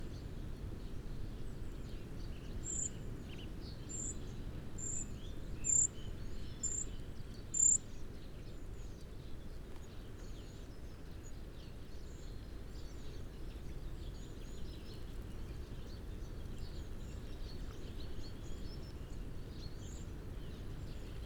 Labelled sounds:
Eurasian Treecreeper (Certhia familiaris)
- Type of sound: call
- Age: adult
- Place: Ryedale District, (near West Lutton), North Yorkshire, England, United Kingdom
- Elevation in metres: 100
- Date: 2021-02-17 07:41
- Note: Treecreeper call ... dpa 4060s in parabolic to MixPre3 ... not edited ... background noise